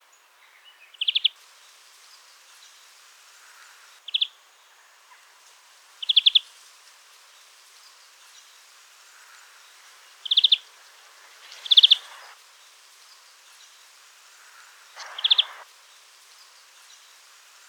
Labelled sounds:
European Greenfinch (Chloris chloris)
- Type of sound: call
- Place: Padule di Scarlino, Grosseto, Italy
- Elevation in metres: 80
- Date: 2008-07-05 05:00